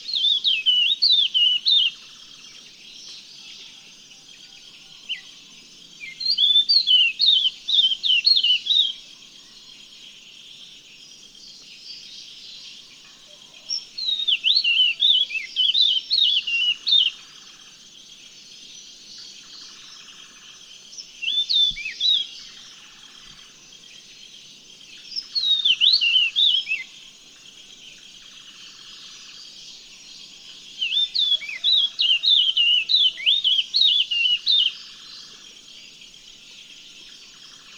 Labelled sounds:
Malagasy White-eye (Zosterops maderaspatanus)
- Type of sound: song